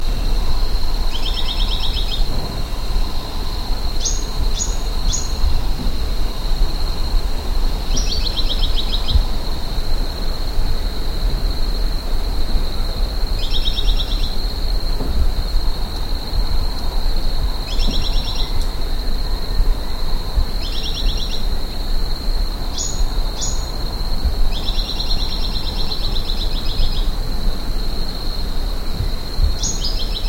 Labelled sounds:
Fork-tailed Sunbird (Aethopyga christinae)
- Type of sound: song
- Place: Guangdong province, Nan Kun Shan, China
- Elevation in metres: 550
- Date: 2011-07-03